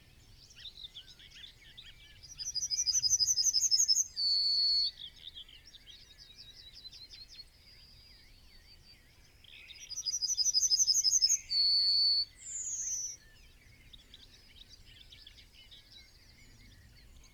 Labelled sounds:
Yellowhammer (Emberiza citrinella)
- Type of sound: song